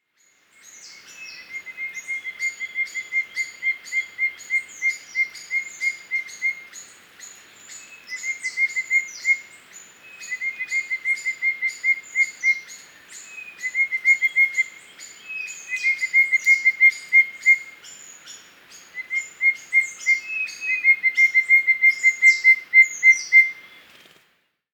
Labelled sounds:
Black-capped Robin (Heteromyias armiti)
- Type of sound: song
- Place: near Kumul Lodge, Enga province, Papua New Guinea
- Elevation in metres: 2600
- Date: 2012-07-24 08:30